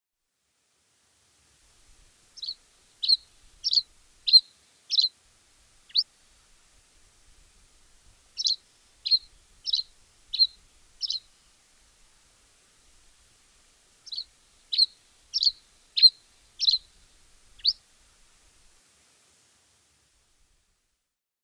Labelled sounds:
Grey-hooded Sierra Finch (Phrygilus gayi)
- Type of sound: Song
- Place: Alrededores de El Calafate, Santa Cruz, Argentina